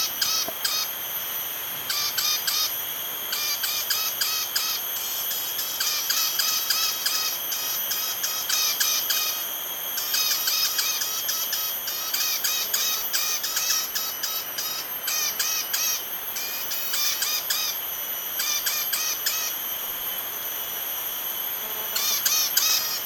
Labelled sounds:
Rufous-tailed Tailorbird (Orthotomus sericeus)
- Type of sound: call
- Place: Riau Archipelago (coordinates not specific), Indonesia
- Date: 2020-01-23 07:09
- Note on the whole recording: A pair. Originally a stereo recording but deleted one track because it was destroyed by static